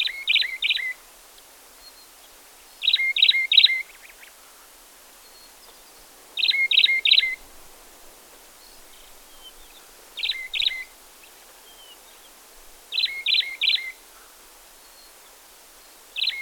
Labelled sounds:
Juniper Titmouse (Baeolophus ridgwayi)
- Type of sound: song